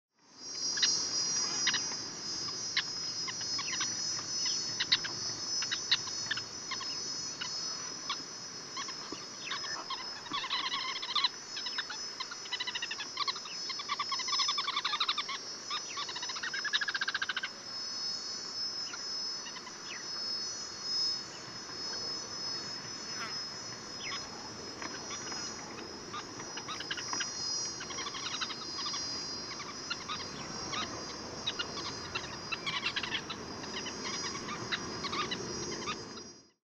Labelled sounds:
Sociable Weaver (Philetairus socius)
- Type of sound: call
- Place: Namibgrens area, Namibia
- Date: 2016-11-06 11:00